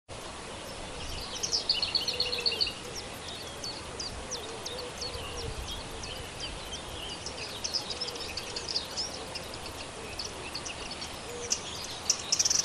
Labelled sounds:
Lesser Whitethroat (Curruca curruca)
- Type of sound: call
- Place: Ostholstein (near Heiligenhafen), Schleswig-Holstein, Germany
- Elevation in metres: 0
- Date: 2011-05-07 09:00